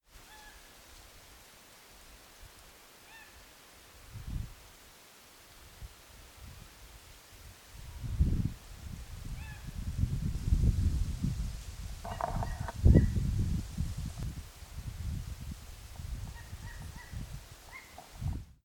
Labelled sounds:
Tawny Owl (Strix aluco)
- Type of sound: call
- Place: Riserva Naturale dell'Adelasia, Cairo Montenotte, Liguria, Italy
- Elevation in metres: 600
- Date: 2017-12-07 22:00